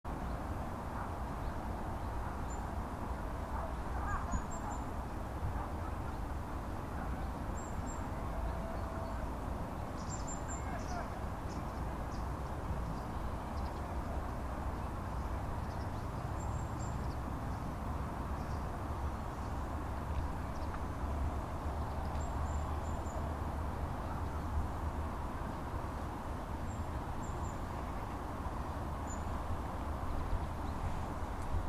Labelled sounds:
Common Firecrest (Regulus ignicapilla)
- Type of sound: call, song
- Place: parque del alamillo, sevilla, andalucía, Spain
- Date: 2014-11-18